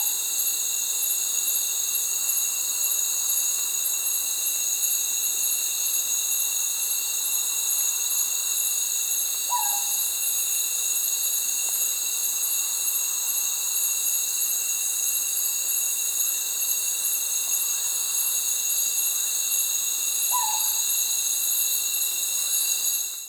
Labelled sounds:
Sunda Scops Owl (Otus lempiji)
- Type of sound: song